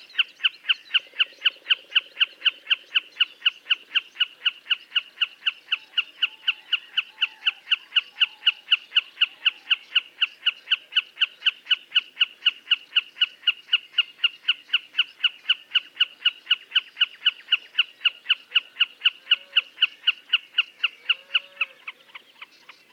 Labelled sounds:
Common Snipe (Gallinago gallinago)
- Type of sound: song